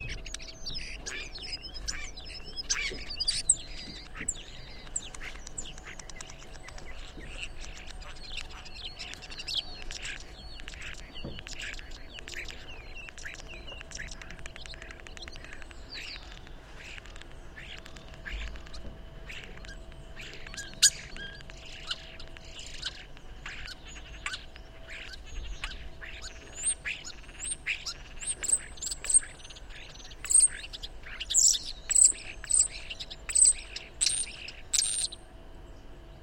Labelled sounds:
Common Starling (Sturnus vulgaris)
- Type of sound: song
- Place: F44 - LA-CHAPELLE-SUR-ERDRE, center, France
- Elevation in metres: 30
- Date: 2016-10-09 12:00